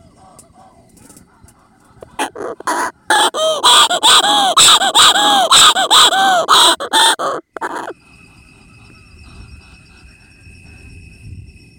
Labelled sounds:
Townsend's Shearwater (Puffinus auricularis)
- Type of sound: call